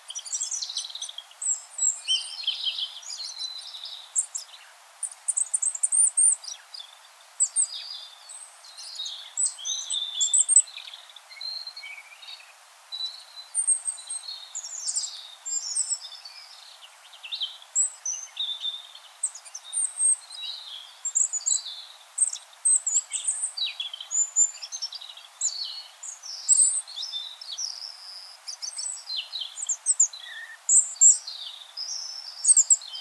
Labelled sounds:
European Robin (Erithacus rubecula)